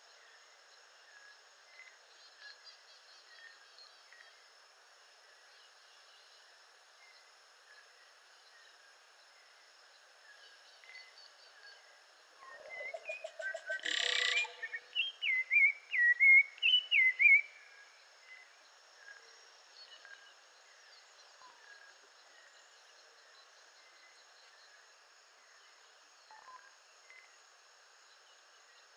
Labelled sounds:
Dusky-green Oropendola (Psarocolius atrovirens)
- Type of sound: song